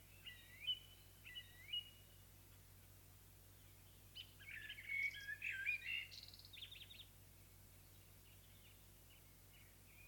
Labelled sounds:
Common Blackbird (Turdus merula)
- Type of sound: dawn song